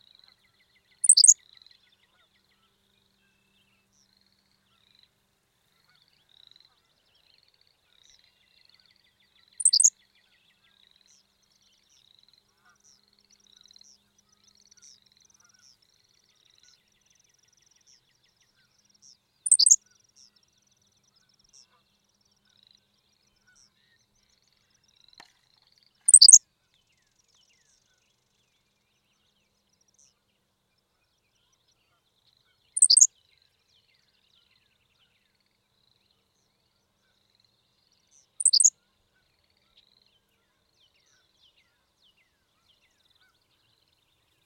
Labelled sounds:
Henslow's Sparrow (Centronyx henslowii)
- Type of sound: song